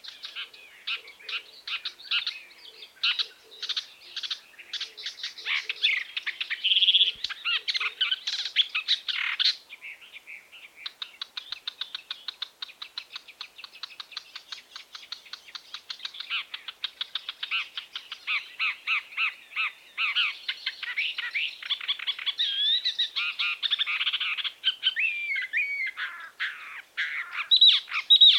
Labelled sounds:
Thick-billed Warbler (Arundinax aedon)
- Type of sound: song